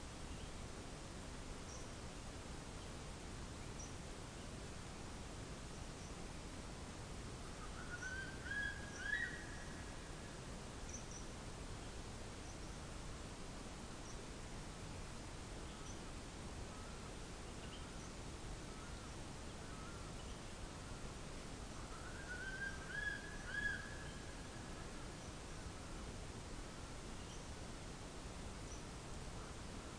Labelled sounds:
Crested Serpent Eagle (Spilornis cheela)
- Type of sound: call
- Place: Wangdue Phodrang, Bhutan
- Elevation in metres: 1300
- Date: 2017-02-26 15:30
- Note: This recording came from a Static-Sensor placed at a site near Ada Lake, Lomtshokha, Tsirang, Bhutan (precise co-ords currently unavailable) Not Filtered Time of day may be GMT Serpent-eagle?